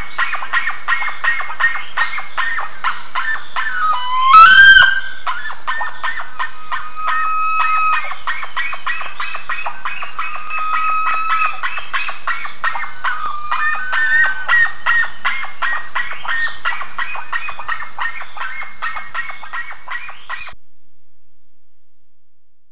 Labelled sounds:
Cauca Guan (Penelope perspicax)
- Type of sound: alarm call